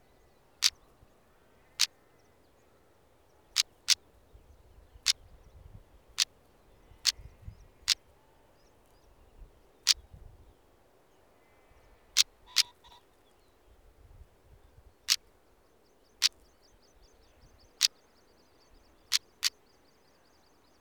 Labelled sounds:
European Stonechat (Saxicola rubicola)
- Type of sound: call